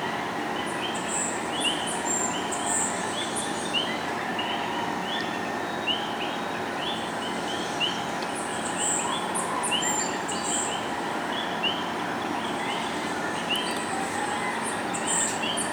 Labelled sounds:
Puerto Rican Spindalis (Spindalis portoricensis)
- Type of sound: song